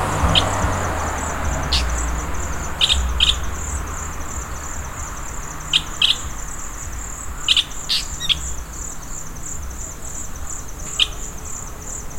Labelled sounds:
Fork-tailed Drongo (Dicrurus adsimilis)
- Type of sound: alarm call